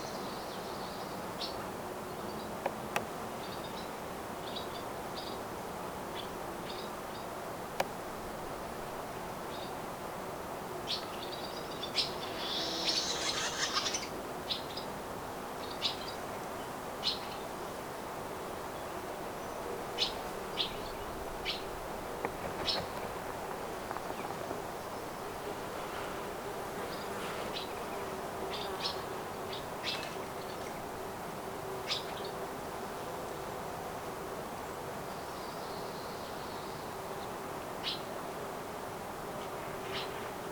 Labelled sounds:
Barn Swallow (Hirundo rustica)
- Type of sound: call